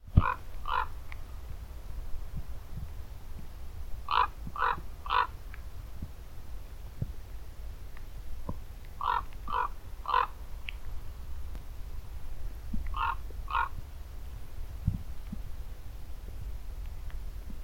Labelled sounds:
Northern Raven (Corvus corax)
- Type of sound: flight call
- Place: Uppsala, Uppsala län, Sweden
- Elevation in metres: 10
- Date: 2020-12-01 12:00